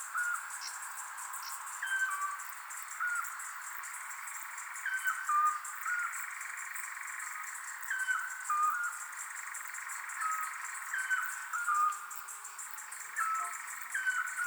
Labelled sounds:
Eurasian Scops Owl (Otus scops)
- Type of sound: song